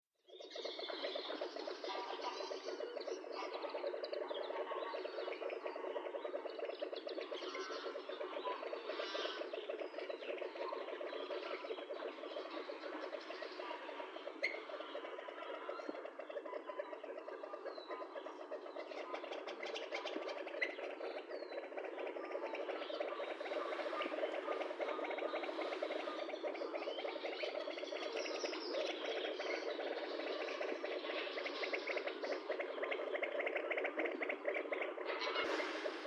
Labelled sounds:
Pied Avocet (Recurvirostra avosetta)
- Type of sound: contact call
- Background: Veldleeuwerik)
- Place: Uitkerkse polders, West-Vlaanderen, Belgium
- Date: 2007-04-07 12:20
- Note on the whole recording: Strange calls of a party all more or less in a circle facing each other